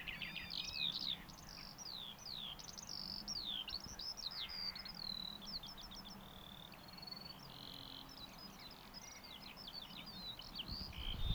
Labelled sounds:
Eurasian Skylark (Alauda arvensis)
- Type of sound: song